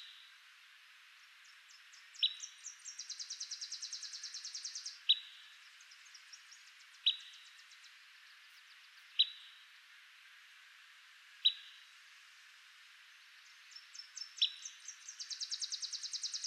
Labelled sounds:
Alder Flycatcher (Empidonax alnorum)
- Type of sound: call